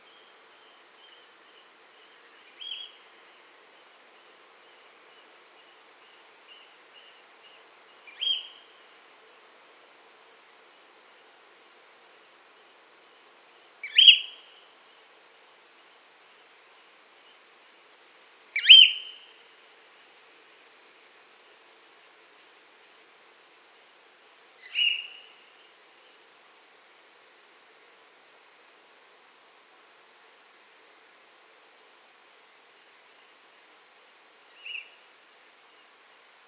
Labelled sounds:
Eurasian Oystercatcher (Haematopus ostralegus)
- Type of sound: flight call, nocturnal flight call
- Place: Arnhem, Arnhem, Gelderland, Netherlands
- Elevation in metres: 10
- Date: 2019-06-13 00:42